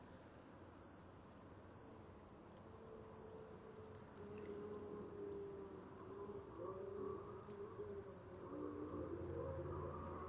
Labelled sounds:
Common Chiffchaff (Phylloscopus collybita)
- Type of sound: call
- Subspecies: tristis
- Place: Hjälstaviken, Sweden
- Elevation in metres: 0
- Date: 2021-10-17 12:10
- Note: Bird flying away from me while making calling. No yellow in plumage, creamy white supercilium whit olive colored fringes on flight feathers